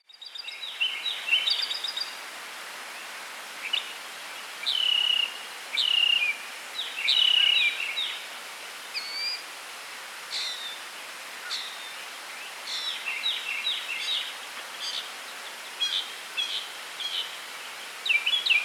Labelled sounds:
Northern Mockingbird (Mimus polyglottos)
- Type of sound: song
- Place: Saint Augustine Beach, St. Johns County, Florida, United States
- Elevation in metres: 2
- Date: 2016-04-25 06:42